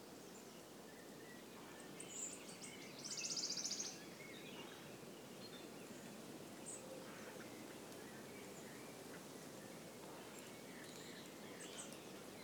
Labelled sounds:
Common Wood Pigeon (Columba palumbus)
- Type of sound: song